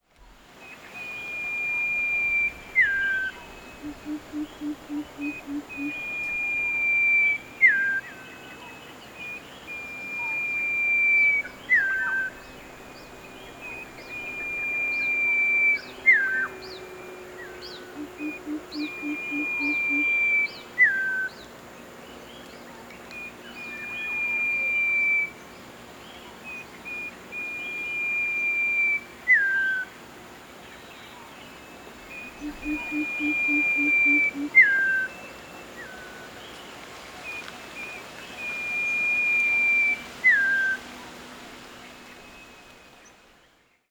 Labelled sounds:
Common Iora (Aegithina tiphia)
- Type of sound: song
- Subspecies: horizoptera
- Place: Kuala Selangor, Selangor., Malaysia
- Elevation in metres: 10
- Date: 2017-01-15 10:43